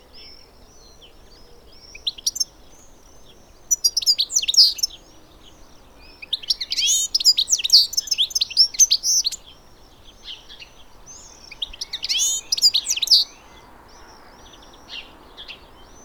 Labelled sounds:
European Goldfinch (Carduelis carduelis)
- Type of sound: song